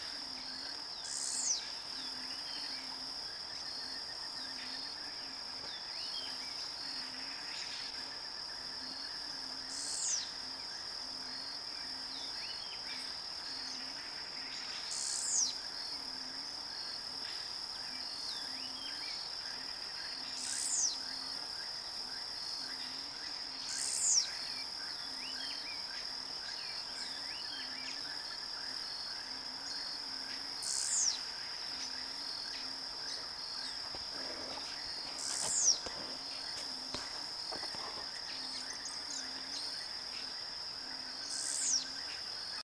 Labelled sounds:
Blue-black Grassquit (Volatinia jacarina)
- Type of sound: song